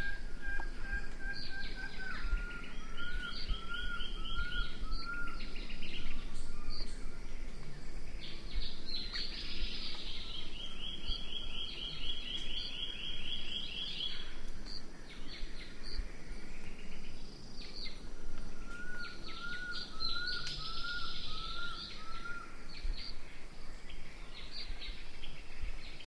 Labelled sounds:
Fasciated Antshrike (Cymbilaimus lineatus)
- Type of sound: song